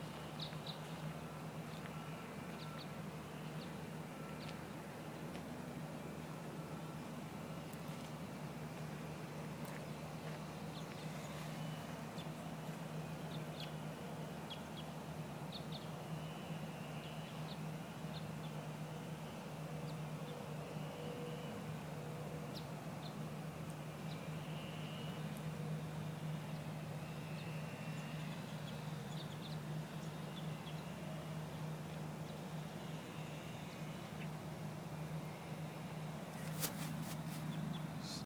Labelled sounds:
Red Crossbill (Loxia curvirostra)
- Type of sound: call